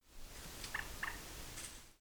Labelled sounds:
Common Moorhen (Gallinula chloropus)
- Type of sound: nocturnal flight call
- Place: Causses du Quercy Natural Regional Park (near Caniac-du-Causse), Lot, Occitanie, France
- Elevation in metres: 340
- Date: 2021-04-17 22:55
- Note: r4r + em172 xlr clippy stereo